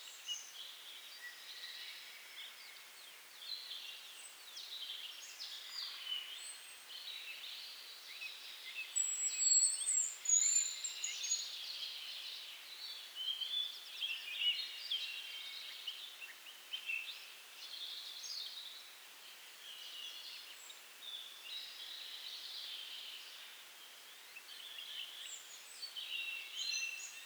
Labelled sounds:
Hazel Grouse (Tetrastes bonasia)
- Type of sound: song